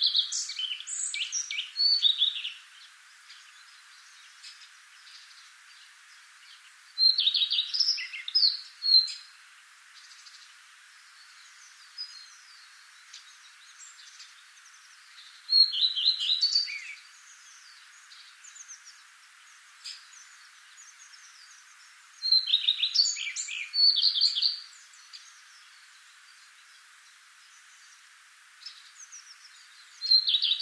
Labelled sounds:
Common Redstart (Phoenicurus phoenicurus)
- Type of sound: Song